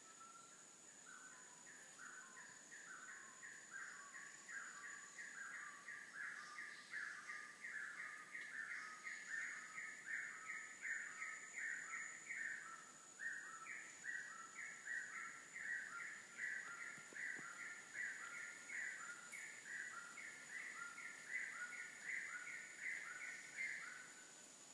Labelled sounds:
White-cheeked Partridge (Arborophila atrogularis)
- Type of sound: call